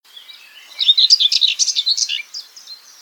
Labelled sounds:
Common Whitethroat (Curruca communis)
- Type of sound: song
- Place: Geel, Antwerpen, Vlaanderen, Belgium
- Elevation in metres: 20
- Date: 2018-04-16 07:45